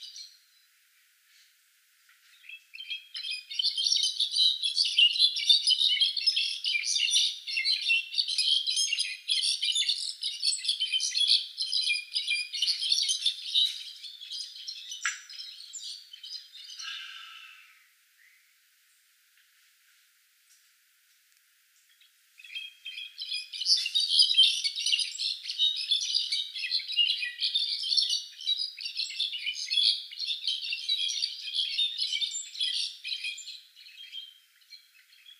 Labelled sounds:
Brown-backed Solitaire (Myadestes occidentalis)
- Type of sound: song